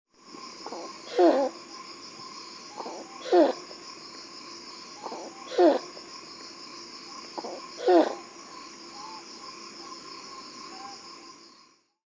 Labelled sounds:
Malayan Night Heron (Gorsachius melanolophus)
- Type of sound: call
- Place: Banna Park, Ishigaki-jima, Japan
- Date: 2015-05-26 4:30